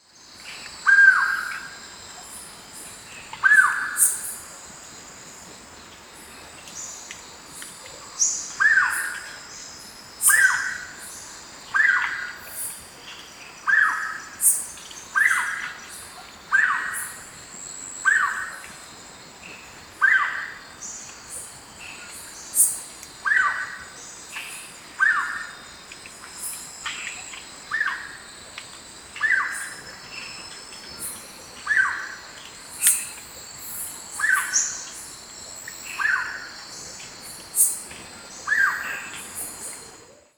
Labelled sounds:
Blyth's Frogmouth (Batrachostomus affinis)
- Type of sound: call
- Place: KM 16-18, Kaengkrachan NP, Thailand
- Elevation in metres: 380
- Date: 2016-04-22 20:00